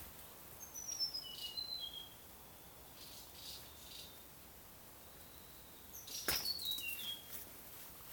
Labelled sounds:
Fulvous-chested Jungle Flycatcher (Cyornis olivaceus)
- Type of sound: song
- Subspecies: olivaceus
- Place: Pesisir Bukit, Kota Sungai Penuh, Jambi, Indonesia
- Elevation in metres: 1400
- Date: 2015-08-24 08:06